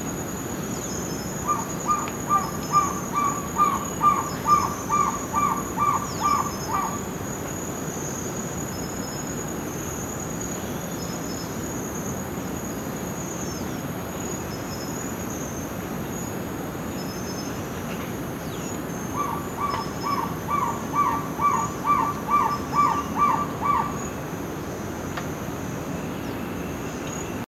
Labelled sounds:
Choco Trogon (Trogon comptus)
- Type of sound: song